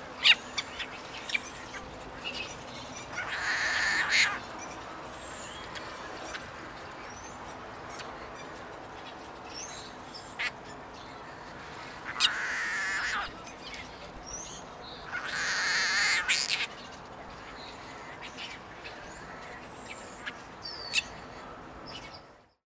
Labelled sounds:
Tricolored Blackbird (Agelaius tricolor)